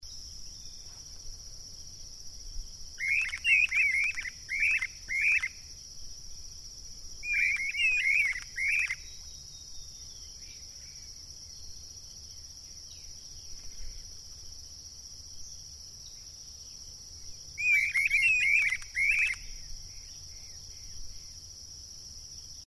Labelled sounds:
Streamer-tailed Tyrant (Gubernetes yetapa)
- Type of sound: duet, song
- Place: Estancia Virocay, Virasoro, Corrientes, Argentina
- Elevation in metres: 200
- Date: 2010-12-16 08:00